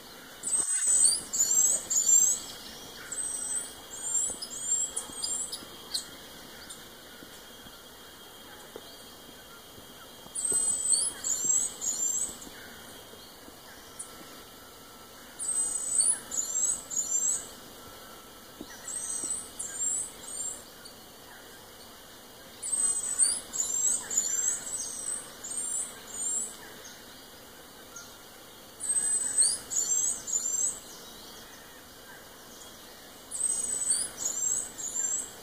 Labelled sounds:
Masked Tanager (Stilpnia nigrocincta)
- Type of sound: song
- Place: Cristalino Jungle Lodge, MT, Brazil
- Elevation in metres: 260
- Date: 2017-09-05 08:00
- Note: Birds in tropical deciduous forest of the Serra trail. High pitched vocalizations reminiscent of some marmosets. After a visual I had mistakenly called these Blue-necked Tanagers but after comparing the audio it is apparent they are Masked Tanagers